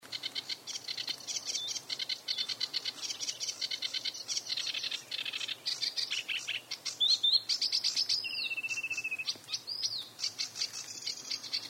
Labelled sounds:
Sedge Warbler (Acrocephalus schoenobaenus)
- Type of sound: song
- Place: Fyrisån N of Uppsala, Sweden
- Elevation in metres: 50
- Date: 2011-06-21 00:30